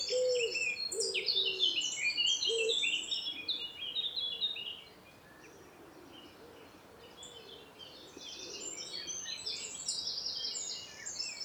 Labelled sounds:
Common Wood Pigeon (Columba palumbus)
- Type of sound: song
- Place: Bobingen / Schwettinger -in Bayern, Germany
- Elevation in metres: 516
- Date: 2019-07-01 06:00